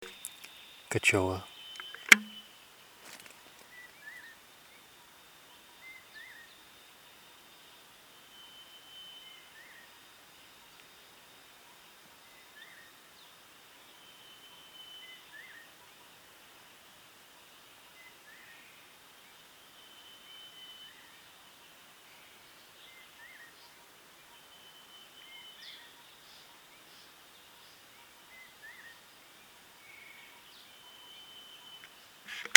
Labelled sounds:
Green Cochoa (Cochoa viridis)
- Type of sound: call, song
- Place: Mon Pin, Amphoe Fang, Chang Wat Chiang Mai, Thailand
- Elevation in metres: 1600
- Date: 2016-03-28 06:00